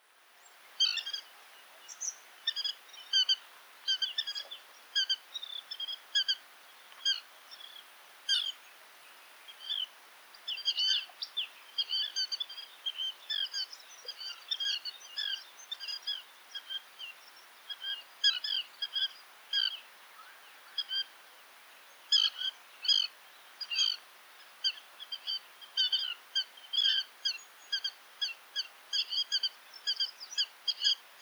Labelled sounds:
Small Pratincole (Glareola lactea)
- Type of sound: call
- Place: Ban Hat Kanxa (Mekong), Vientiane Prefecture, Laos
- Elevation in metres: 160
- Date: 2020-04-26 06:30